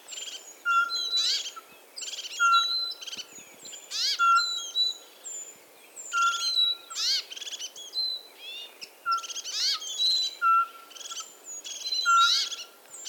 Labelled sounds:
Eurasian Pygmy Owl (Glaucidium passerinum)
- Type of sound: song
- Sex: male
- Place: Grünenbergpass, Bern, Switzerland
- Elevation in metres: 1600
- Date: 2021-04-05 09:00